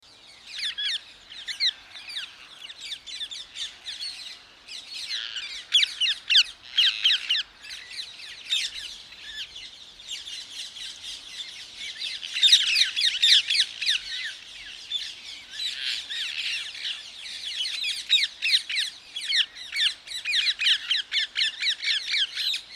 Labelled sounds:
Rose-ringed Parakeet (Psittacula krameri)
- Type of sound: call
- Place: Bakersfield, Kern Co., California, United States
- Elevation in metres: 120
- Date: 2014-09-02 06:30
- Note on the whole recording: natural vocalization; calls from some of a flock of at least 200 birds flying around and away from a roosting site (some palm trees around a shopping area) at dawn